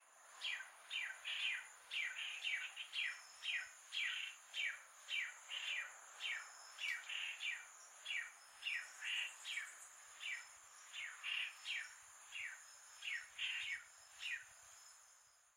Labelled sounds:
Grey-headed Bristlebill (Bleda canicapillus)
- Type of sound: call
- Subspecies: canicapillus
- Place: Libassa Ecolodge, Margibi, Liberia
- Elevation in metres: 10
- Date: 2015-05-30 17:00
- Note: Not sure whether the harsh alarm (?) call in background is from the same species or another (but which one?)